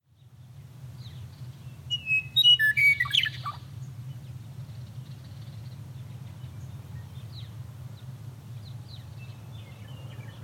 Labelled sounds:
Western Meadowlark (Sturnella neglecta)
- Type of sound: song
- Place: Boise City, Cimarron County, Oklahoma, United States
- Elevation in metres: 1300
- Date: 2018-05-11 12:00